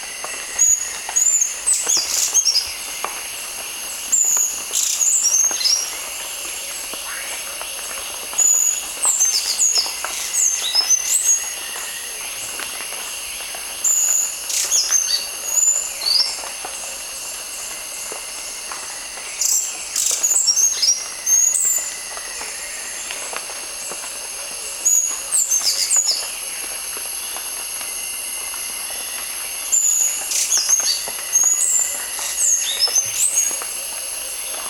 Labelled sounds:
Philippine Jungle Flycatcher (Cyornis ruficauda)
- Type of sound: song